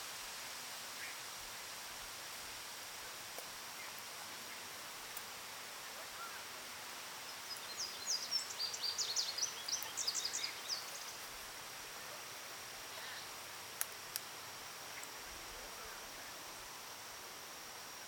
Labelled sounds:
Yellow-breasted Chat (Icteria virens)
- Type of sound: song
- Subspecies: virens
- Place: Shelby Park and Bottoms, Nashville, Tennessee, United States
- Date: 2019-06-15 9:20